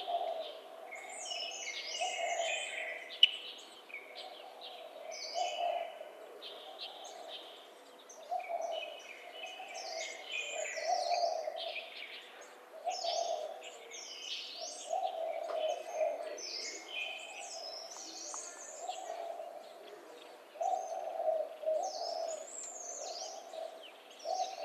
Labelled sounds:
Yellow-browed Warbler (Phylloscopus inornatus)